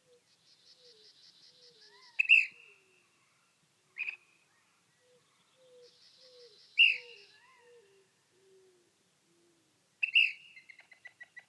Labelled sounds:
Greater Roadrunner (Geococcyx californianus)
- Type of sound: song